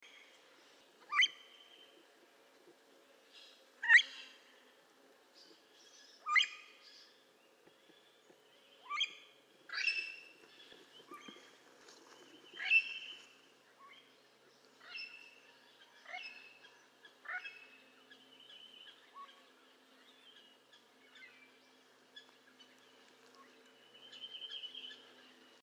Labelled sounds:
Lilac-crowned Amazon (Amazona finschi)
- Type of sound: flight call
- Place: Tecuitata (pueblo), Nayarit, Mexico
- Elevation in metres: 500
- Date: 2019-04-28 09:06
- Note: seen naked eye in flight, ID on my reaction to the call and apparent large size; single bird